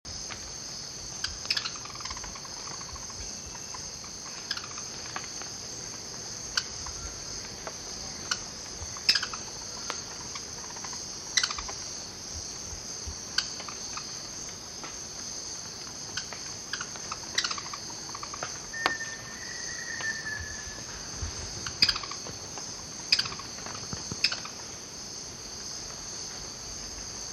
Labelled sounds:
White-cheeked Tody-Flycatcher (Poecilotriccus albifacies)
- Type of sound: call
- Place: Pantiacolla Lodge, Manu, Madre de Dios, Peru
- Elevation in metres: 400
- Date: 2003-03-22